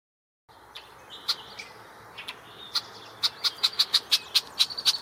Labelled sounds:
Red-winged Blackbird (Agelaius phoeniceus)
- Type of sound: alarm call
- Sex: female, male
- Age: adult
- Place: Vancouver Island (near Victoria), Capital, British Columbia, Canada
- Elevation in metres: 10
- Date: 2021-05-19 09:30